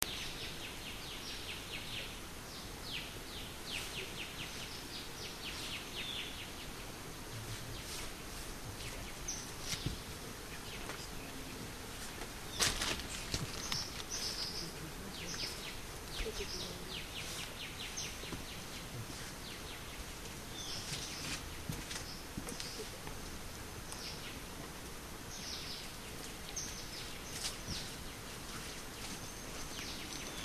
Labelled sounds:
White-capped Tanager (Sericossypha albocristata)
- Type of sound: call, calls of flock
- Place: Colombia La Aurora, Galan, Yariguies, Santander, Colombia
- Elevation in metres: 2700